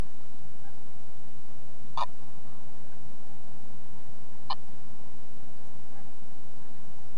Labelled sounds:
Greylag Goose (Anser anser)
- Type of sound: nocturnal flight call
- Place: Ballyvoge, Cork, County Cork, Ireland
- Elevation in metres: 50
- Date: 2021-10-21 03:00
- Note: Presumably wild migrants. No known feral population in the vicinity + there had been an arrival of pink-footed geese in Cork at the time